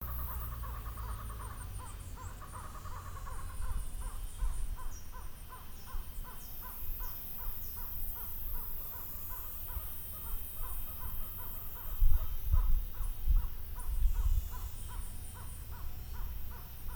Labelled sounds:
Slaty-tailed Trogon (Trogon massena)
- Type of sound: song
- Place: Torti, San Francisco Nature Reserve, Panama
- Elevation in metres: 320
- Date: 2017-02-21 10:05